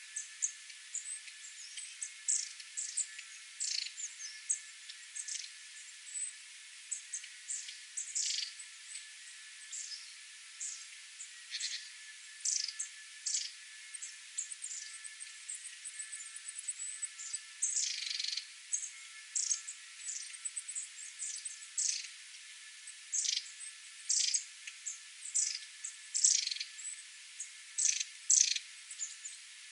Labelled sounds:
Long-tailed Tit (Aegithalos caudatus)